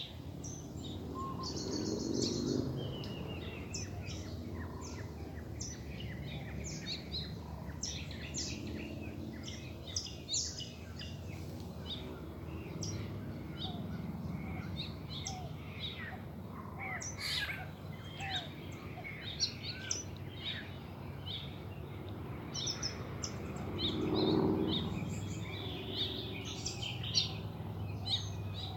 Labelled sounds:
Lemon-bellied Flyrobin (Microeca flavigaster)
- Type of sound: begging call
- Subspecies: flavigaster
- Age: juvenile
- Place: Charles Darwin University, Darwin Municipality, Northern Territory, Australia
- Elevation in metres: 10
- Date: 2021-06-19 07:54
- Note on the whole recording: soft high pitched notes are begging calls (for example, 0:00, 0:02, 0:04, 0:06)